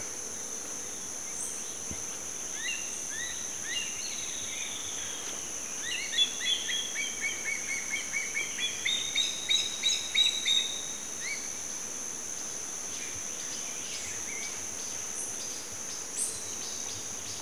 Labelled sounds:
Common Black Hawk (Buteogallus anthracinus)
- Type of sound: song
- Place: Cabure (near El Ramonal), Petit, Falcón, Venezuela
- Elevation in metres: 1000
- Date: 2023-12-28 07:00